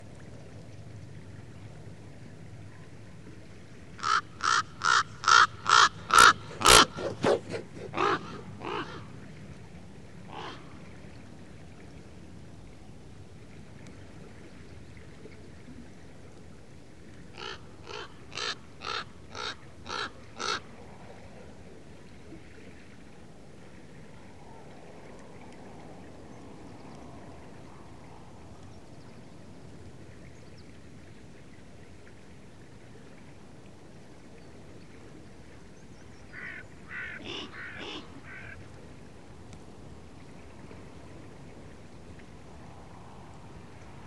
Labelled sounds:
Northern Raven (Corvus corax)
- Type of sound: flight call
- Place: Derrynafinnia, County Cork, Ireland
- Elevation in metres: 0
- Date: 2022-03-31 07:30